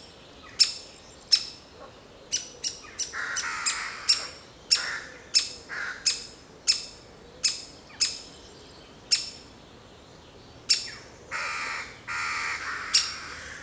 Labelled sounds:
Great Spotted Woodpecker (Dendrocopos major)